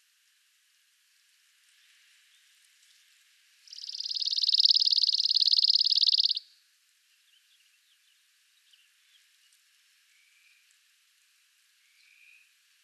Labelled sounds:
Chipping Sparrow (Spizella passerina)
- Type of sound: song